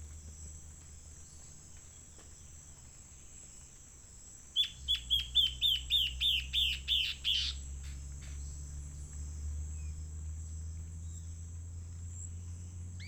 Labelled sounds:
Peruvian Warbling Antbird (Hypocnemis peruviana)
- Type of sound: song